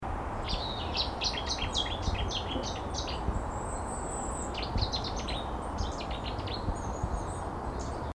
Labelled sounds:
Cetti's Warbler (Cettia cetti)
- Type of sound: song
- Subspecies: cetti
- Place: Great Britain (near Willington), Derbyshire, England, United Kingdom
- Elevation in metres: 40
- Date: 2020-09-22 08:30